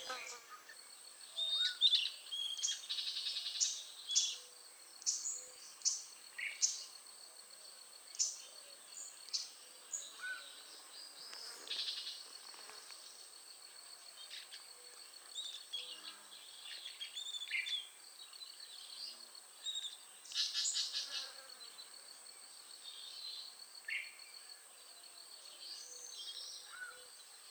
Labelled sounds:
Northern Beardless Tyrannulet (Camptostoma imberbe)
- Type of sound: call